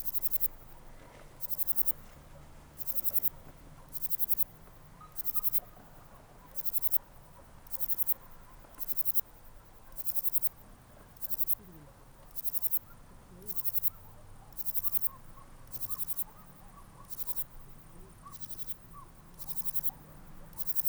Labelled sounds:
Platycleis intermedia
- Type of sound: calling song